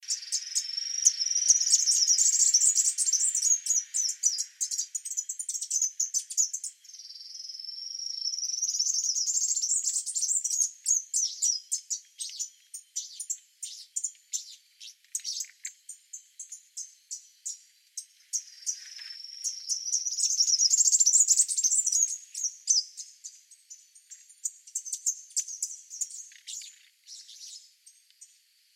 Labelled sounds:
Three-striped Warbler (Basileuterus tristriatus)
- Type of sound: call, song
- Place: Affluentes, Peru
- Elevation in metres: 1500
- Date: 2015-06-21 08:30